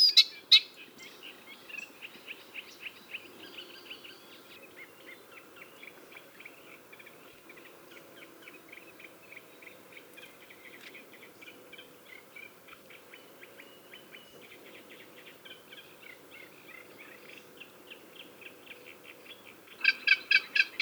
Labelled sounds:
Eurasian Reed Warbler (Acrocephalus scirpaceus)
- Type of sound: song